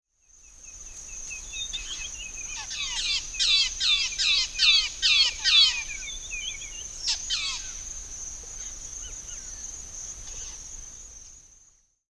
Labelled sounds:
Fork-tailed Drongo (Dicrurus adsimilis)
- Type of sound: call
- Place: Manyeleti Game Reserve, South Africa
- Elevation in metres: 360
- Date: 2023-08-29 17:00